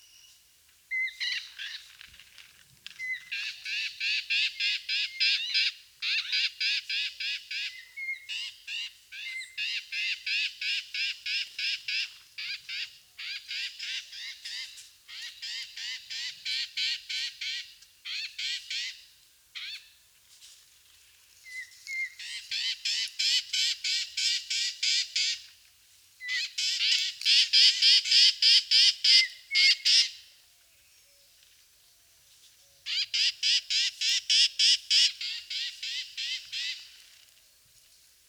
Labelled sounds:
Audubon's Oriole (Icterus graduacauda)
- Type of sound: call
- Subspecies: dickeyae
- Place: Santo Tomás Mazaltepec, San Andrés Zautla, Oaxaca, Mexico
- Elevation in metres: 1700
- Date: 2022-01-06 08:00